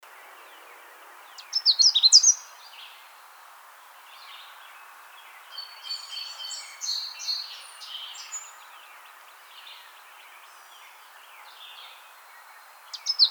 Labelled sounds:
Canada Warbler (Cardellina canadensis)
- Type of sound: song
- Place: Jon J Duerr Forest Preserve, Kane County, Illinois, United States
- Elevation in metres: 220
- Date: 2016-05-20 06:28